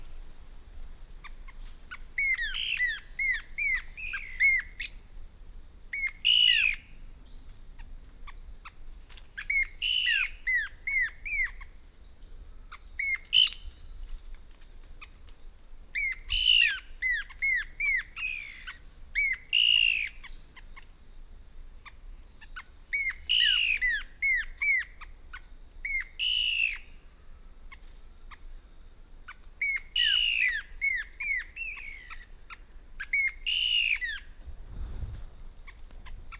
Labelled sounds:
Riparian Antbird (Cercomacroides fuscicauda)
- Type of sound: call, duet, song
- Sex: female, male
- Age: adult
- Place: Area Protegida y Reserva Natural Aquicuana, Bolivia
- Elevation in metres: 140
- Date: 2021-08-30 15:12
- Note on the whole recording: This time the male makes the climbing notes and the female makes the scream/call as far we were able to observe